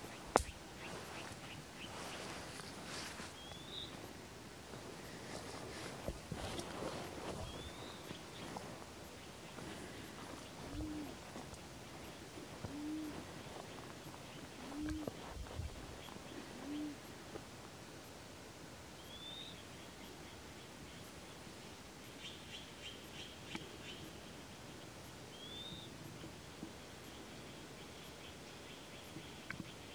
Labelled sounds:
Western Wood Pewee (Contopus sordidulus)
- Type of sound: call